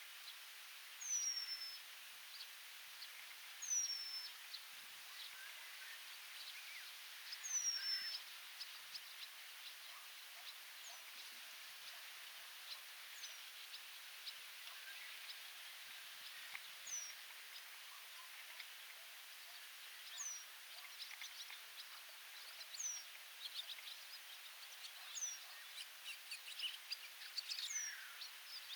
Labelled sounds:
Eurasian Penduline Tit (Remiz pendulinus)
- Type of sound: call